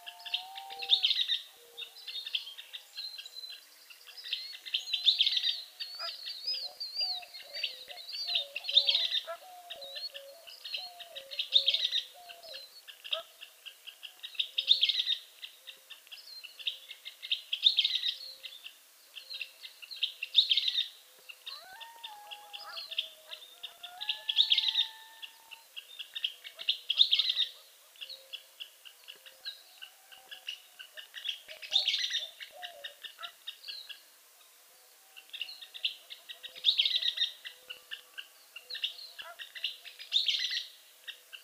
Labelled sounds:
Western Kingbird (Tyrannus verticalis)